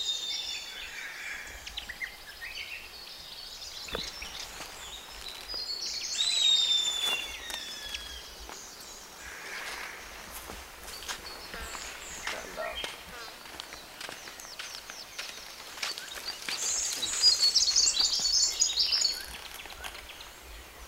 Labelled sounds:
Archbold's Newtonia (Newtonia archboldi)
- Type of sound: song